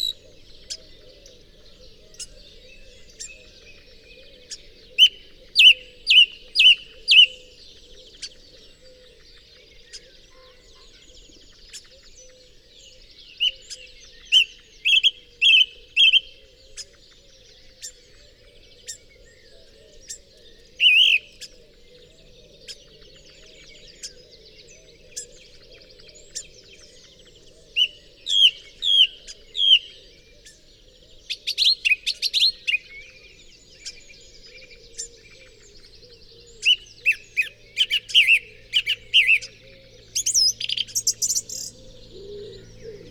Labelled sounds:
Song Thrush (Turdus philomelos)
- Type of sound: song